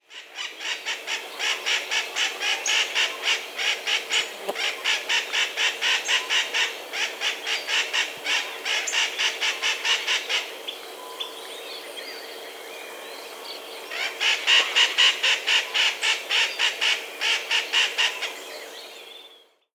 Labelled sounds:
Scarlet-fronted Parakeet (Psittacara wagleri)
- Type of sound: call
- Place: Mana Dulce, Cundinamarca, Colombia
- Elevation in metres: 380
- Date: 2020-04-18 08:30
- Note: a group of perched birds